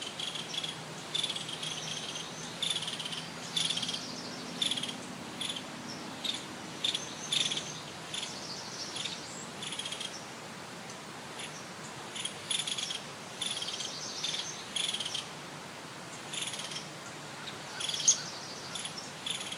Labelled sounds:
Nuttall's Woodpecker (Dryobates nuttallii)